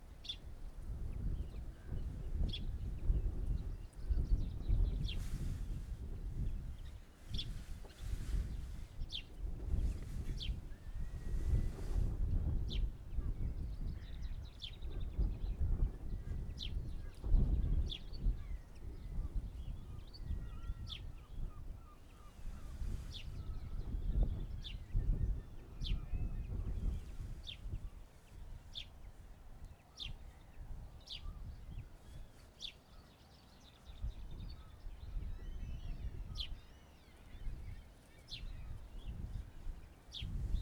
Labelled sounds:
Eurasian Tree Sparrow (Passer montanus)
- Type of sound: call
- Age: adult
- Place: Arrondissement d'Avranches (near Pontorson), Manche, Normandie, France
- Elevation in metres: 10
- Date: 2022-02-27 10:00